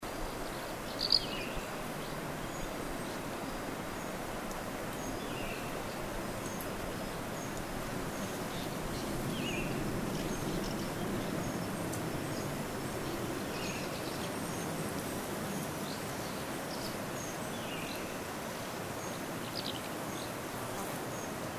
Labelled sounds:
Asian House Martin (Delichon dasypus)
- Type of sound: flight call
- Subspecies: nigrimentale
- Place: Alishan Township, Chiayi County, Taiwan Province, Taiwan
- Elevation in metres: 3200
- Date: 2010-06-29 11:25